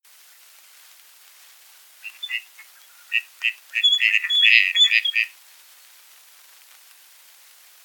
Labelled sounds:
Gadwall (Mareca strepera)
- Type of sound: call
- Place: Arnhem, Arnhem, Gelderland, Netherlands
- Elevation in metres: 10
- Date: 2019-09-21 03:22